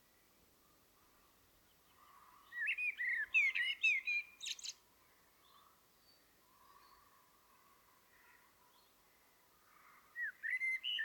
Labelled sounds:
Common Blackbird (Turdus merula)
- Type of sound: song